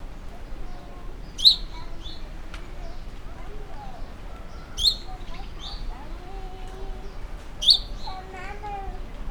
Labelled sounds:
House Sparrow (Passer domesticus)
- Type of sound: call
- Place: Antsiranana Urban, Antsiranana Province, Madagascar
- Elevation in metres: 0
- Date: 2020-08-19 06:30
- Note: Classic "churp" call